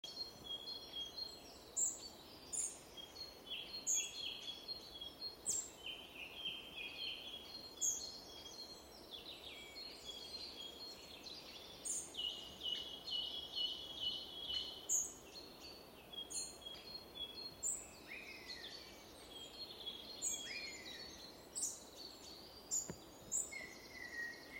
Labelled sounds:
Spotted Flycatcher (Muscicapa striata)
- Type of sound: song
- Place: Epe, Epe, Gelderland, Netherlands
- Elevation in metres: 30
- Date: 2018-05-23 16:23